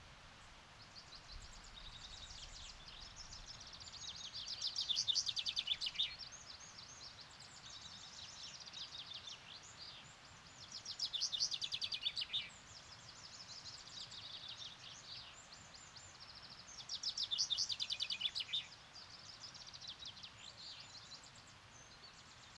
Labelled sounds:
Common Chaffinch (Fringilla coelebs)